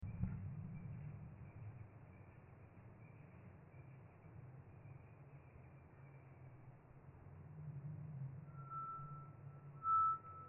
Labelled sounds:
Solitary Tinamou (Tinamus solitarius)
- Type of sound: call
- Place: Brasil/RJ/Angra dos Reis/Ilha grande/redes ECOAVES, Brazil
- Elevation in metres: 238
- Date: 2012-07-13 16:53